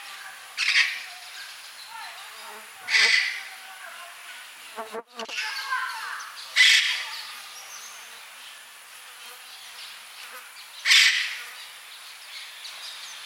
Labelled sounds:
Eclectus Parrot (Eclectus roratus)
- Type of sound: call